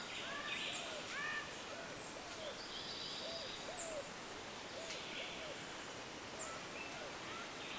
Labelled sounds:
Plain Pigeon (Patagioenas inornata)
- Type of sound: song
- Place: Burnt Hil, Trelawny, Jamaica
- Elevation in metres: 550
- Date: 2010-04-16 08:56